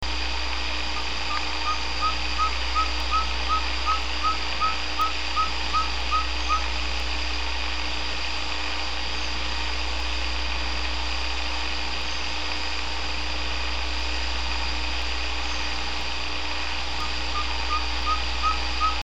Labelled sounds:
Ferruginous Pygmy Owl (Glaucidium brasilianum)
- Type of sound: song
- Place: Praia do Gamela, Sirinhaém, Pernambuco, Brazil
- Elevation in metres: 0
- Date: 2006-09-24 6:20